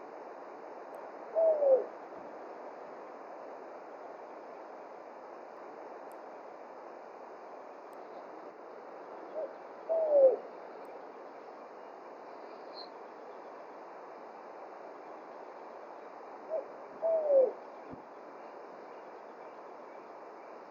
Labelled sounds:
Northern White-faced Owl (Ptilopsis leucotis)
- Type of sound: song